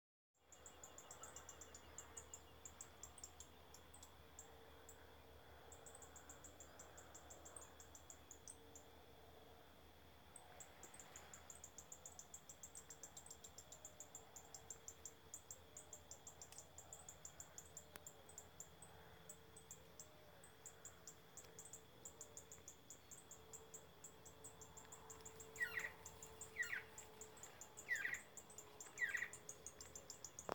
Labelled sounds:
Little Thornbird (Phacellodomus sibilatrix)
- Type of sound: call
- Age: adult
- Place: Capivara, San Cristóbal, Santa Fe, Argentina
- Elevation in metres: 70
- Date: 2019-06-22 07:30